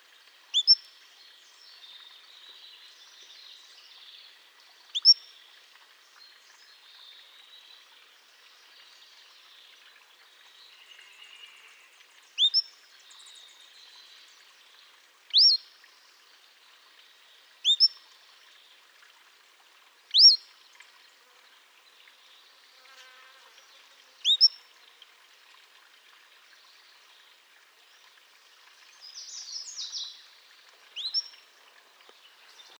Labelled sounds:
Cordilleran Flycatcher (Empidonax occidentalis)
- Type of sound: song